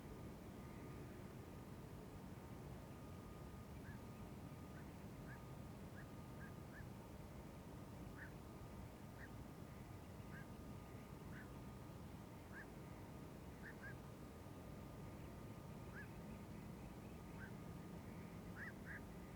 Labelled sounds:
Black-crowned Night Heron (Nycticorax nycticorax)
- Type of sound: flight call, nocturnal flight call
- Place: Castelnau-le-Lez, Hérault, Occitanie, France
- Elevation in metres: 30
- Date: 2020-04-25 03:00